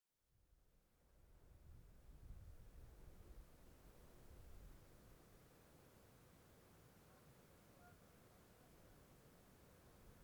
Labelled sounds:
Whooper Swan (Cygnus cygnus)
- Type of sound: nocturnal flight call
- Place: Rùm, Highland Council, Scotland, United Kingdom
- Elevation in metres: 10
- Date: 2022-03-21 00:00